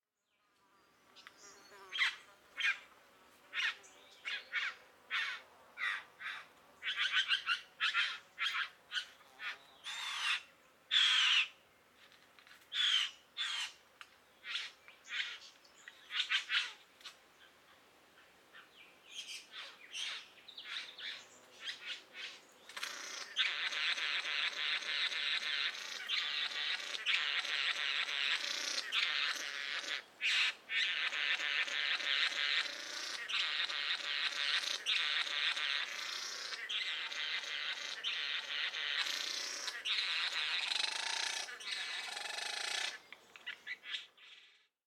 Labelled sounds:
Satin Bowerbird (Ptilonorhynchus violaceus)
- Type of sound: song, display at bower
- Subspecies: violaceus
- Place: Barren Grounds, New South Wales, Australia
- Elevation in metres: 600
- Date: 2013-11-24 10:30